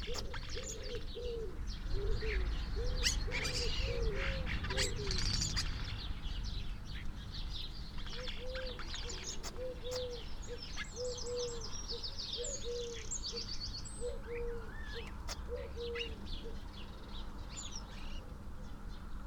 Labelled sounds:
Common Starling (Sturnus vulgaris)